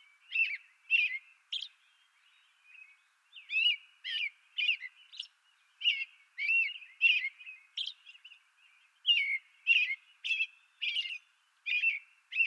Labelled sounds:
American Robin (Turdus migratorius)
- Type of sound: dawn song